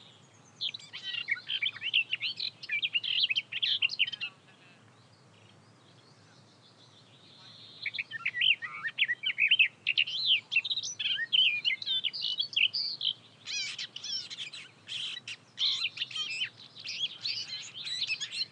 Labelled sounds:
Garden Warbler (Sylvia borin)
- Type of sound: song